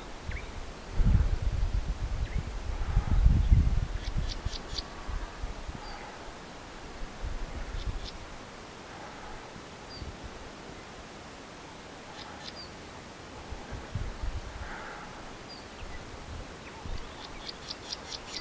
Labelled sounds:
Karoo Prinia (Prinia maculosa)
- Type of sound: call